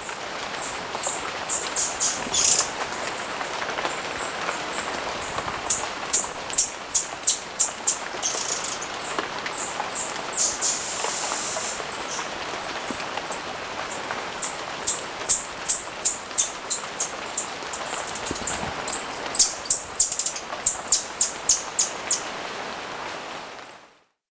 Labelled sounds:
Dusky Bush Tanager (Chlorospingus semifuscus)